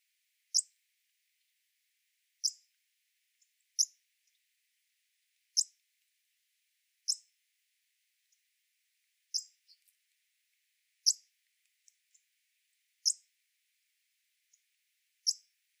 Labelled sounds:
Corn Bunting (Emberiza calandra)
- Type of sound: call
- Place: EDCF (near Heidesee), Brandenburg, Germany
- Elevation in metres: 30
- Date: 2021-01-24 13:13